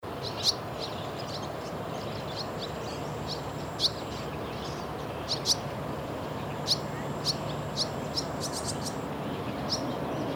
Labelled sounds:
Barn Swallow (Hirundo rustica)
- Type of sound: begging call, call
- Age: adult, juvenile
- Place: Olympic Forest Park, Beijing, China
- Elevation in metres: 40
- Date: 2022-08-06 06:30
- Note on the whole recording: Zoom H5+ntg5